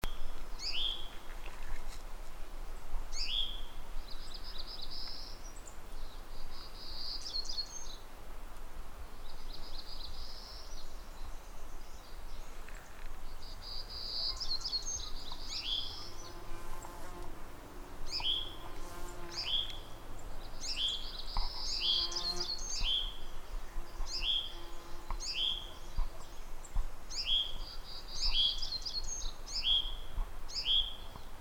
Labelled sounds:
Townsend's Warbler (Setophaga townsendi)
- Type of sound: Recorded on a Marantz PMD661 recorder using a Sennheiser ME66 microphone. playback-used:no